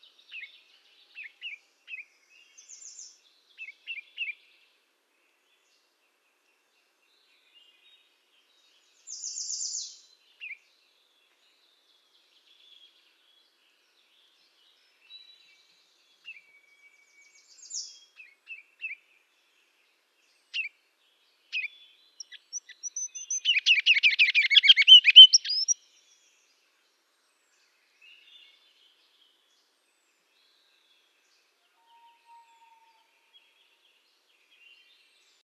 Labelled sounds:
Ruby-crowned Kinglet (Corthylio calendula)
- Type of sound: song